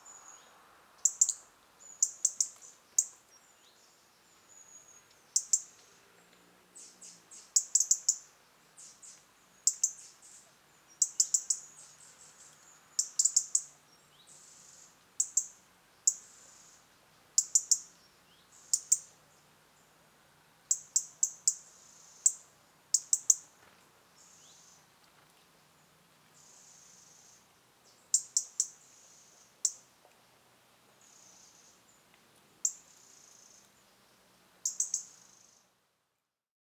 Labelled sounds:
European Robin (Erithacus rubecula)
- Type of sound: call